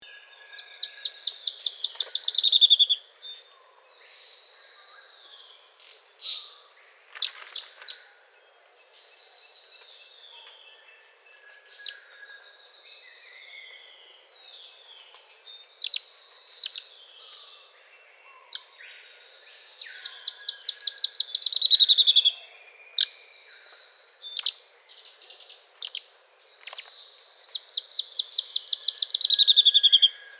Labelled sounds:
Rufous-faced Antbird (Myrmelastes rufifacies)
- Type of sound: call, song
- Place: Cristalino Jungle Lodge, MT, Brazil
- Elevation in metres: 250
- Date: 2009-08-29 07:00